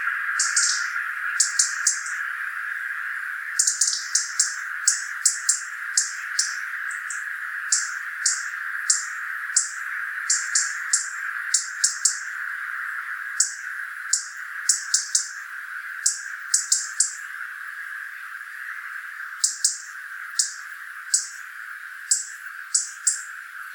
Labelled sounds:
European Robin (Erithacus rubecula)
- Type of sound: call